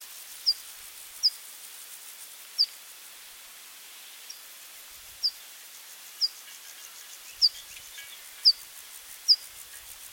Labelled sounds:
Tree Pipit (Anthus trivialis)
- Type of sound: call
- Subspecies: trivialis
- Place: Monte Ibio, Cartes, Cantabria, Spain
- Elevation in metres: 686
- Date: 2009-07-20 13:30